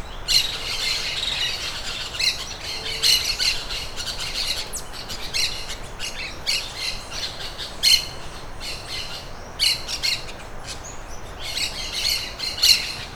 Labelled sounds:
Orange-chinned Parakeet (Brotogeris jugularis)
- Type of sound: song